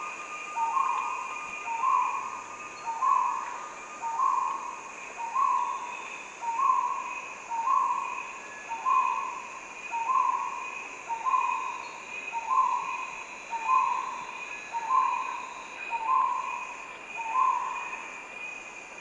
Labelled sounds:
Starred Wood Quail (Odontophorus stellatus)
- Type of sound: song